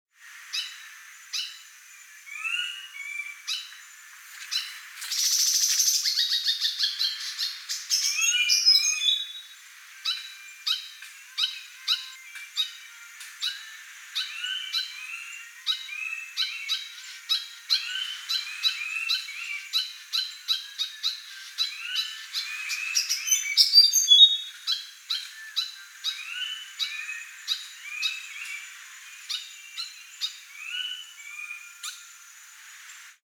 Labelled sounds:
Black Thicket Fantail (Rhipidura maculipectus)
- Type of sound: call, song
- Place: near Marandan Weser, Batanta, Indonesia
- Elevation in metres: 30
- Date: 2019-08-26 08:30